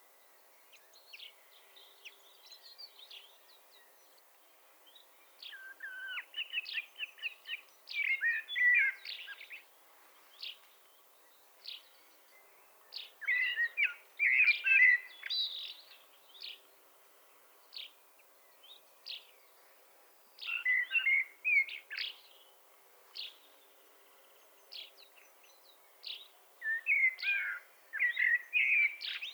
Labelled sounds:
Common Blackbird (Turdus merula)
- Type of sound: song